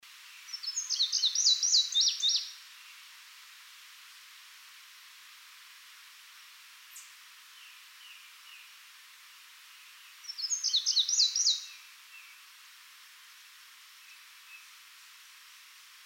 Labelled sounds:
Indigo Bunting (Passerina cyanea)
- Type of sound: song
- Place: Paint Creek Trail--Gunn to Adams, Oakland County, Michigan, United States
- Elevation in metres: 260
- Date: 2016-06-09 09:30